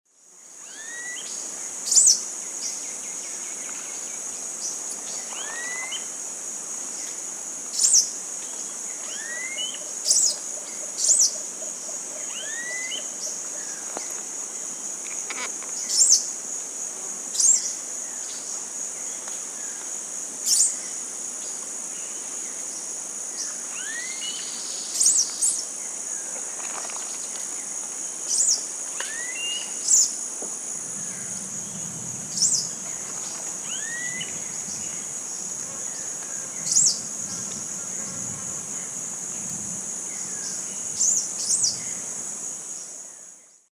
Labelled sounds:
Yellow-bellied Dacnis (Dacnis flaviventer)
- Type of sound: call, calls
- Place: Pastaza: Kapawi area, left bank Río Pastaza, Ecuador
- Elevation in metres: 250